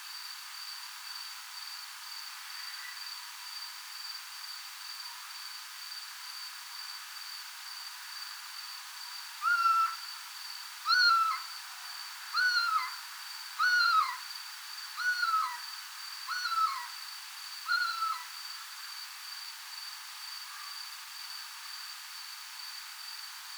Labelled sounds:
Great Spotted Cuckoo (Clamator glandarius)
- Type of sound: nocturnal flight call